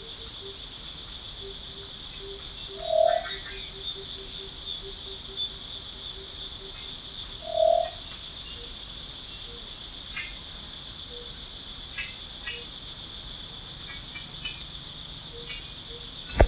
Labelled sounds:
Braun's Bushshrike (Laniarius brauni)
- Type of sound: call